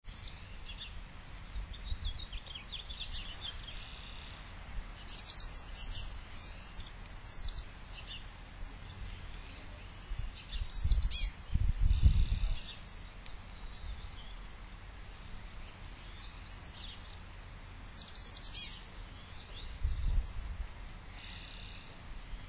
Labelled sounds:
Chestnut-backed Chickadee (Poecile rufescens)
- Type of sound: call
- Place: Christmas Hill, Victoria, Vancouver Island, BC, Canada
- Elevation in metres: 60
- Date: 2011-03-28 10:00